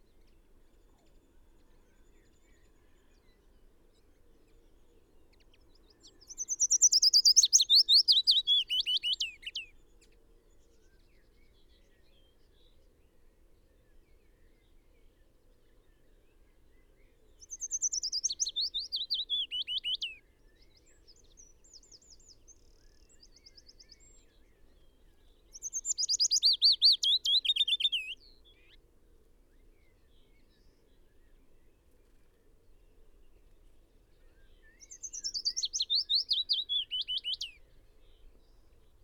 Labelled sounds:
Willow Warbler (Phylloscopus trochilus)
- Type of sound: song